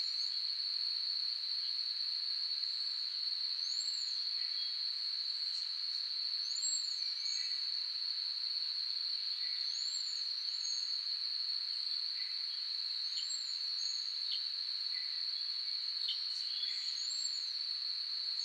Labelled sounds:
Azure-rumped Tanager (Poecilostreptus cabanisi)